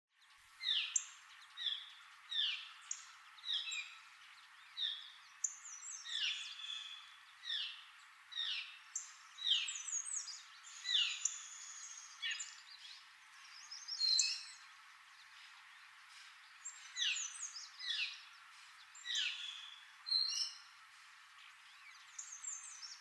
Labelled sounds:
Blue Jay (Cyanocitta cristata)
- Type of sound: call
- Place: Marblehead Neck Wildlife Sanctuary, Massachusetts, United States
- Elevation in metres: 10
- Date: 2012-05-16 15:06